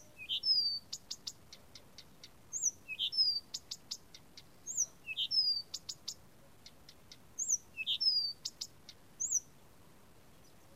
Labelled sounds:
Blyth's Reed Warbler (Acrocephalus dumetorum)
- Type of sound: song